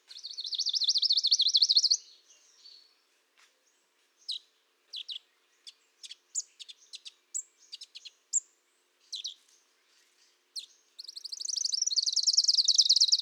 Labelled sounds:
Emei Leaf Warbler (Phylloscopus emeiensis)